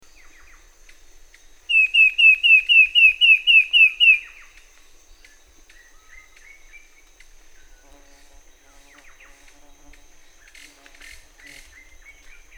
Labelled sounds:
Sooty Antbird (Percnostola fortis)
- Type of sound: song
- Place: Porto Velho, Rondônia, Brazil
- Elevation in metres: 120
- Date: 2015-10-27 08:30